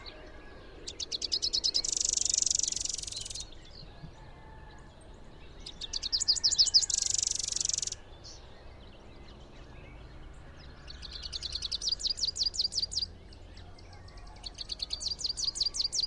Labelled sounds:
Rufous-capped Warbler (Basileuterus rufifrons)
- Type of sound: song
- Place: Campo de Golf - Malinalco - Estado de México - México, Mexico
- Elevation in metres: 2100
- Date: 2016-05-29 07:30